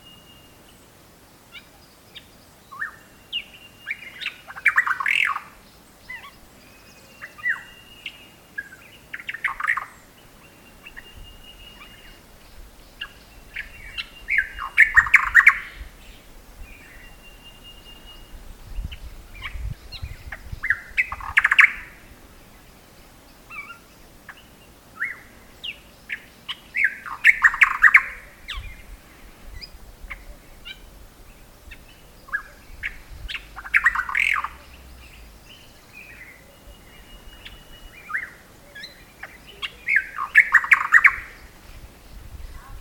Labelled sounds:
Eastern Nicator (Nicator gularis)
- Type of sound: song